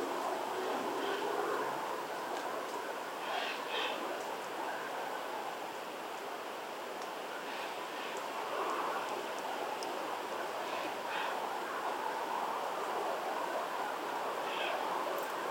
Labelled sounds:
Grey Heron (Ardea cinerea)
- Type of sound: call